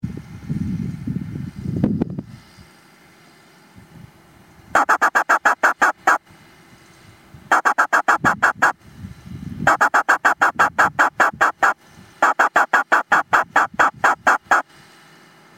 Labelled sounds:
Wilson's Storm Petrel (Oceanites oceanicus)
- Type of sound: alarm call
- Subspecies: oceanicus
- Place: Great Wall Station, Antarctic, Antarctica
- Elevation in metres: 10
- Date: 2019-01-29 17:30